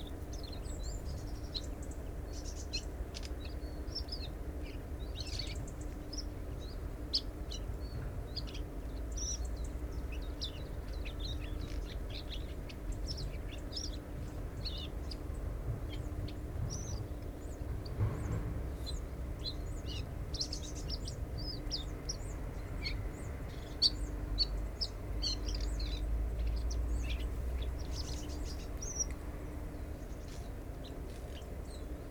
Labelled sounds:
Bluethroat (Luscinia svecica)